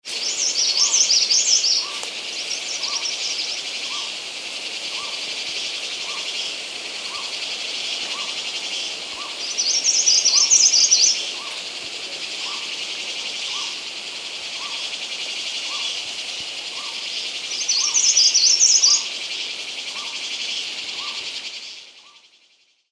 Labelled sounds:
Davison's Leaf Warbler (Phylloscopus intensior)
- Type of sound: song
- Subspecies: muleyitensis
- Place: Baihualing, Gaoligong Shan, Yunnan, China
- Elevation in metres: 1780
- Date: 2008-05-23 16:20